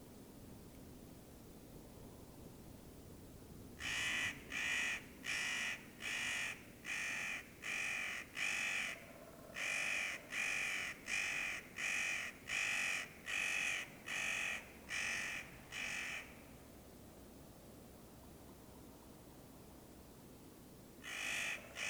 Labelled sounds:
Spotted Nutcracker (Nucifraga caryocatactes)
- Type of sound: call
- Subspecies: caryocatactes
- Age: adult
- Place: Elkšņi, Elkšņu pagasts, Viesīte Municipality, Latvia
- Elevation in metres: 100
- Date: 2021-03-06 09:11